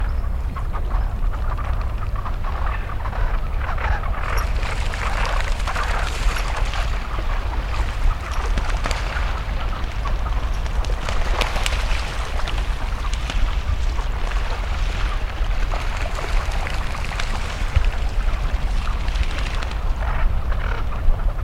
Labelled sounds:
Tufted Duck (Aythya fuligula)
- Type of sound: call
- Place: Kreuzlingen, Kreuzlingen, Thurgau, Switzerland
- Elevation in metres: 400
- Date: 2016-12-23 00:00
- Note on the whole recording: A collection of recording sequences that are supposed to give an impression of the call-soundscape of resting flocks of tufted ducks. Some of the short sequences of single calls that I've uploaded on xeno-canto originate from these longer sequences. I tried to include only recording sequences where no common pochards were close, to exclude confusion with their calls. Thus all calltypes in the recording that are at least somewhat well audible and appear frequently in the recording are quite certainly not from common pochard. Some red-crested pochards can be heard in the recordings. All recordings are from the same location and day. Time of day unknown (not at night)